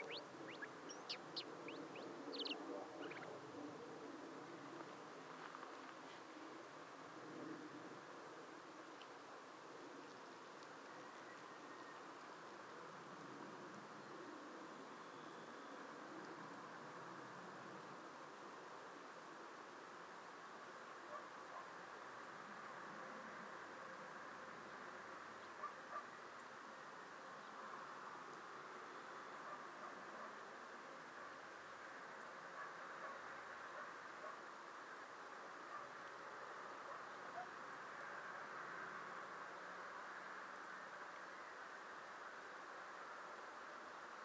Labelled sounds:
Curve-billed Thrasher (Toxostoma curvirostre)